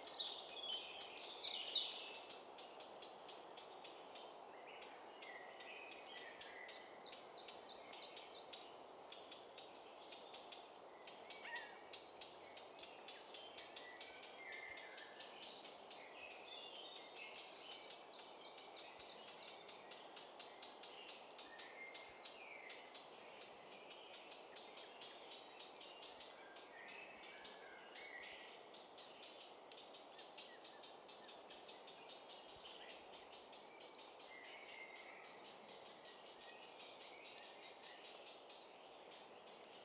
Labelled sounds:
Short-toed Treecreeper (Certhia brachydactyla)
- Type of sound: song